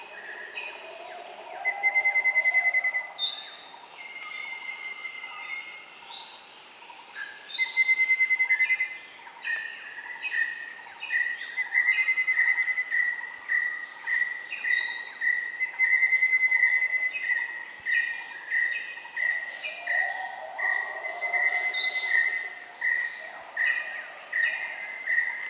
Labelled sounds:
Rufous-fronted Babbler (Cyanoderma rufifrons)
- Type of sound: song
- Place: Ban Krang, KM 15-18, Kaeng Krachan NP, Phetchaburi, Thailand
- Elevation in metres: 320
- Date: 2014-03-14 07:45